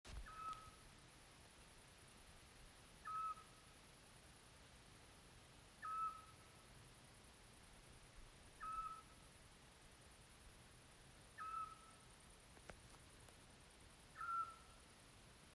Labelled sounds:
Eurasian Scops Owl (Otus scops)
- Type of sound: call
- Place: Tierra de Sepúlveda (near Navares de Enmedio), Segovia, Castilla y León, Spain
- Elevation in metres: 1100
- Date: 2021-07-21 22:50